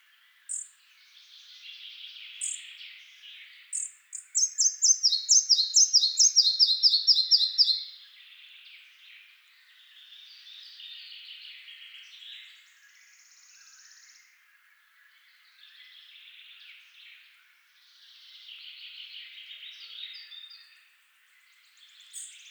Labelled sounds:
Red-breasted Flycatcher (Ficedula parva)
- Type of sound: song